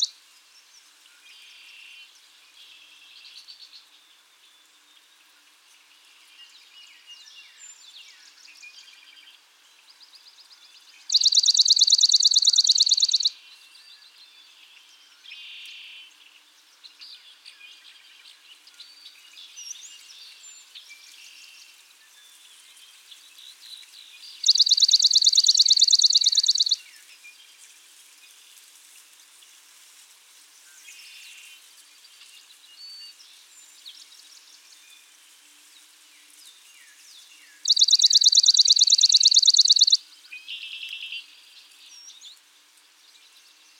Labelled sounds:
Swamp Sparrow (Melospiza georgiana)
- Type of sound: song